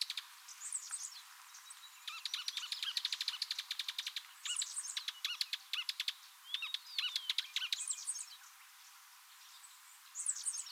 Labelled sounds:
Great Spinetail (Synallaxis hypochondriaca)
- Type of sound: song